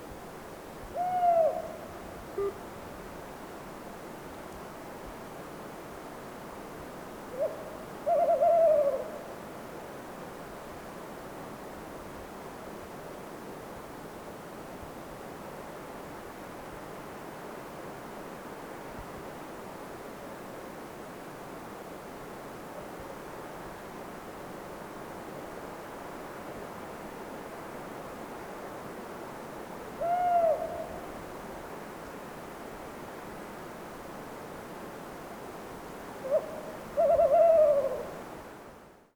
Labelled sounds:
Maghreb Owl (Strix mauritanica)
- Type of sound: song